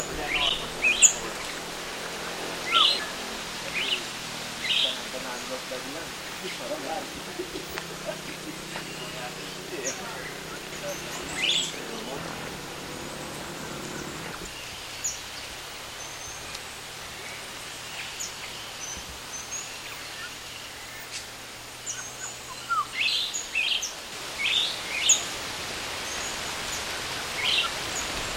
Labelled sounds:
Grosbeak Starling (Scissirostrum dubium)
- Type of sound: call
- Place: Indonesia-, Indonesia
- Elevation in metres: 10
- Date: 2013-09-20 16:00